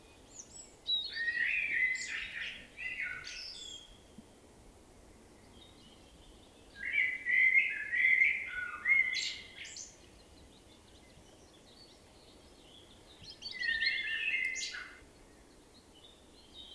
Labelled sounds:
Common Blackbird (Turdus merula)
- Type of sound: song